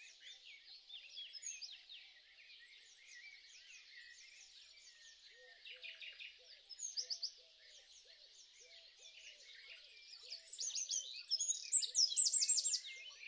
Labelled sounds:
Common Blackbird (Turdus merula)